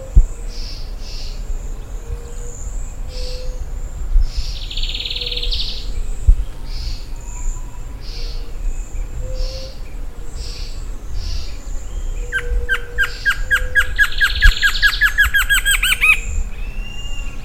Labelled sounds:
Black-crested Antshrike (Sakesphorus canadensis)
- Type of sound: call